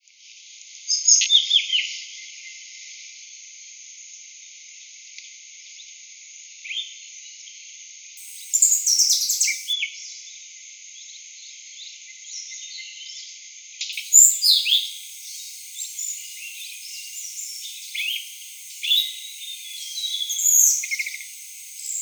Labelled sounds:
Blue-throated Blue Flycatcher (Cyornis rubeculoides)
- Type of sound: call
- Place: Thattekad, Ernakulam, Kerala, India
- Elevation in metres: 40
- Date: 2020-12-10 15:30